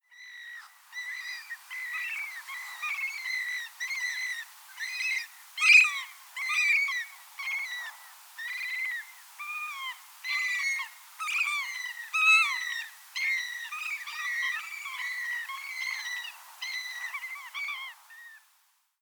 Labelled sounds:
Andean Gull (Chroicocephalus serranus)
- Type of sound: call, flight call
- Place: Visviri, Chile
- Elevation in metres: 4100
- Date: 2019-08-02 10:00